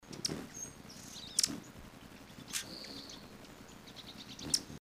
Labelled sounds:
Rivoli's Hummingbird (Eugenes fulgens)
- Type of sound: call
- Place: Portal, Arizona, United States
- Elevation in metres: 1400
- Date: 2013-04-19 07:10
- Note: the rattle at 0:02.5 is Magnificent, too